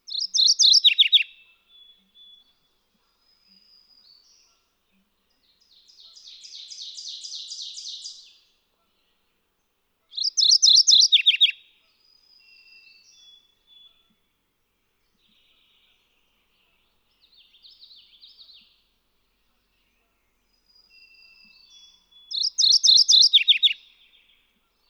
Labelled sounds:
Mourning Warbler (Geothlypis philadelphia)
- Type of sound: song